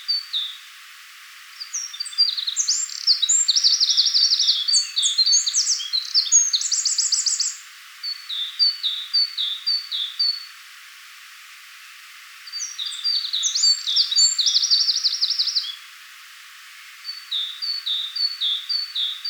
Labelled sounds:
Eurasian Wren (Troglodytes troglodytes)
- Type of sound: song